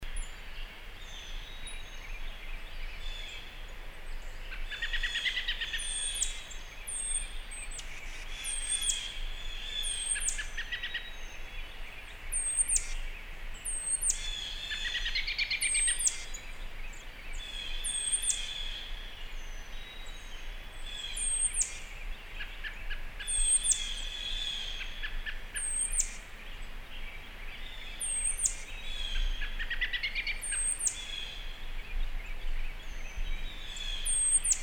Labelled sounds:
Tufted Titmouse (Baeolophus bicolor)
- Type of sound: call, song
- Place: Lower Moreland (near Huntingdon Valley), Montgomery, Pennsylvania, United States
- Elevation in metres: 40
- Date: 2012-04-01 07:00